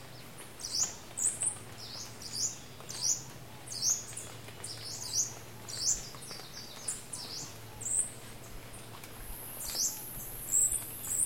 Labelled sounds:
Choco Warbler (Myiothlypis chlorophrys)